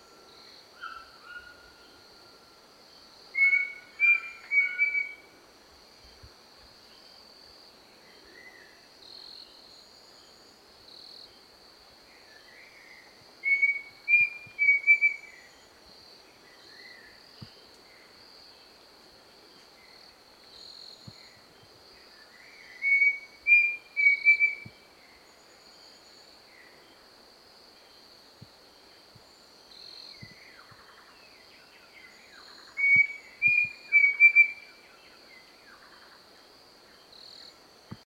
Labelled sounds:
Pavonine Cuckoo (Dromococcyx pavoninus)
- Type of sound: song